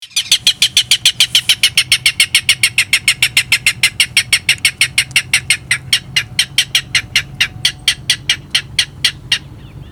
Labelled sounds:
Mangrove Rail (Rallus longirostris)
- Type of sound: call, song
- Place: Paranaguá, Paranaguá, Paraná, Brazil
- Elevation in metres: 0
- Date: 2016-06-04 08:30